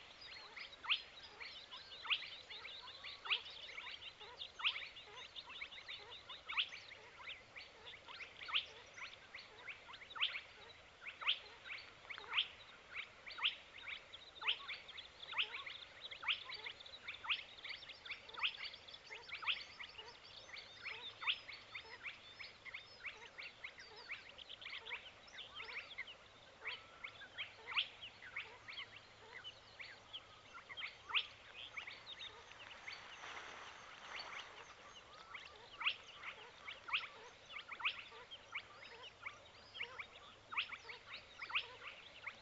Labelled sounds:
Spotted Crake (Porzana porzana)
- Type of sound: song